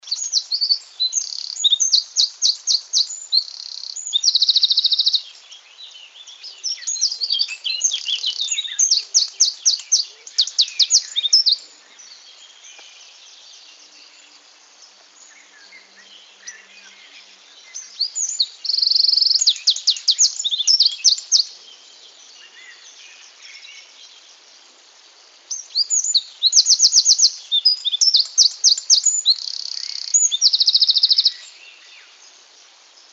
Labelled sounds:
Eurasian Wren (Troglodytes troglodytes)
- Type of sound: song
- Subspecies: troglodytes
- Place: Domaine du Rey, Lignairolles, France
- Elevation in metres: 225
- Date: 2008-05-15
- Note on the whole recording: Singing from the edge of a bramble thicket